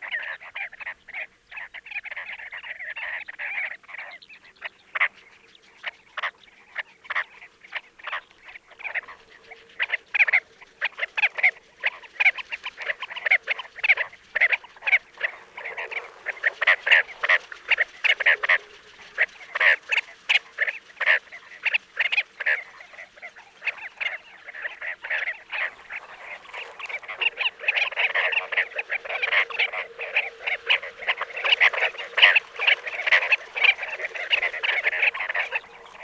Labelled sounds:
Chestnut-bellied Sandgrouse (Pterocles exustus)
- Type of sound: call